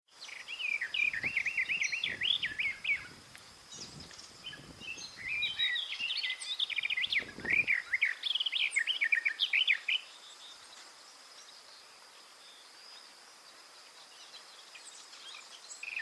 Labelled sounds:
Garden Warbler (Sylvia borin)
- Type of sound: song
- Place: Planalto da Mourela, Montalegre, Vila Real, Portugal
- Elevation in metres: 1300
- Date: 2019-06-16 17:14